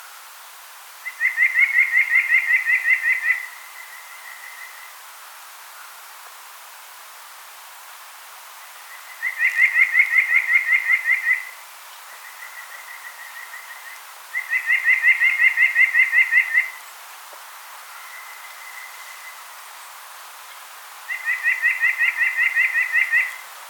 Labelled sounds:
White-breasted Nuthatch (Sitta carolinensis)
- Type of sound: song
- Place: Fairview, Williamson County, Tennessee, United States
- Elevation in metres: 260
- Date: 2019-03-31 15:00